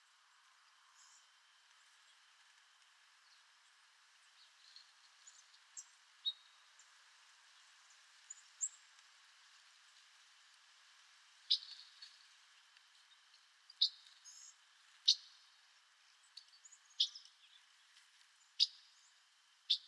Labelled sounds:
Dickcissel (Spiza americana)
- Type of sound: call